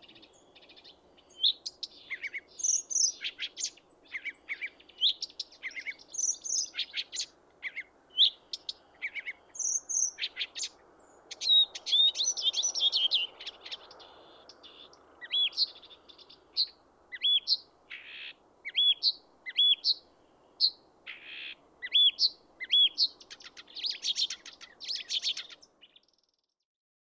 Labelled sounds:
Blyth's Reed Warbler (Acrocephalus dumetorum)
- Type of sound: song